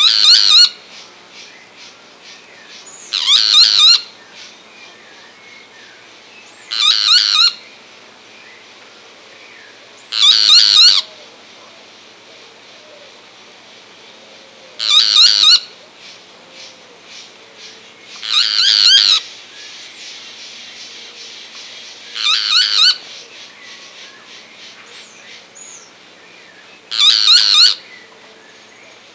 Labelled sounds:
Boat-billed Flycatcher (Megarynchus pitangua)
- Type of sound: song?